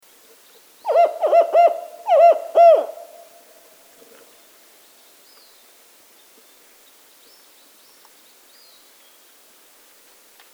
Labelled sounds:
Fulvous Owl (Strix fulvescens)
- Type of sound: song
- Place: Cerro San Felipe, Oaxaca, Mexico
- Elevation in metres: 2900
- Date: 2015-03-31 05:55